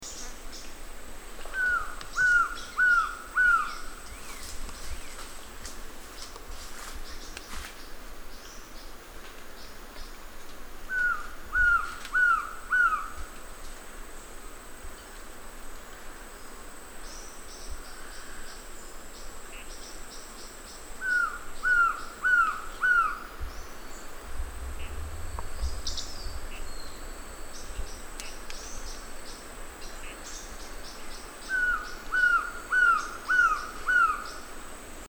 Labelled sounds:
Black-throated Trogon (Trogon rufus)
- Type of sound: song
- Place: Rebio do Gurupi, Brazil
- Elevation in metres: 80
- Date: 2018-06-24 12:00